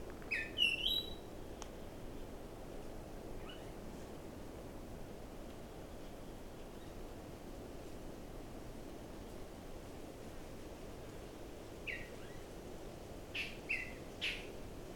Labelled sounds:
Cook Reed Warbler (Acrocephalus kerearako)
- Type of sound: call, song
- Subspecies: kerearako
- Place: Mangaia, Puna Keia, New Zealand
- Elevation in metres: 50
- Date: 2017-03-13 11:00